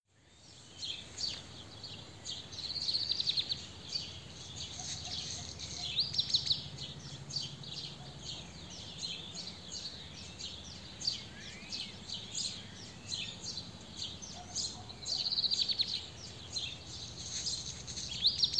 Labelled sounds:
Black Redstart (Phoenicurus ochruros)
- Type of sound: song
- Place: Cuenca Alta del Manzanares (near Soto del Real), Madrid, Comunidad de Madrid, Spain
- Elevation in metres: 950
- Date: 2020-05-19 20:12